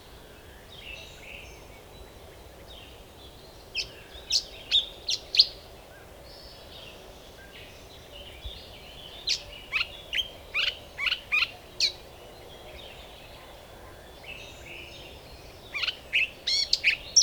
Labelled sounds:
Marsh Warbler (Acrocephalus palustris)
- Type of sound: song